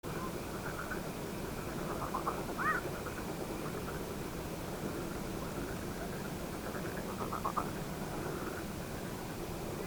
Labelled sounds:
Black-crowned Night Heron (Nycticorax nycticorax)
- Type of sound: flight call
- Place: Sibirtsevo, Chernigovskiy rayon, Primorskiy kray, Russian Federation
- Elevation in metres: 70
- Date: 2015-05-04 20:30